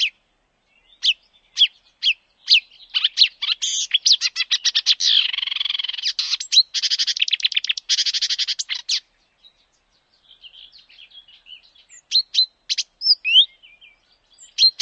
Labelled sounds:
Marsh Warbler (Acrocephalus palustris)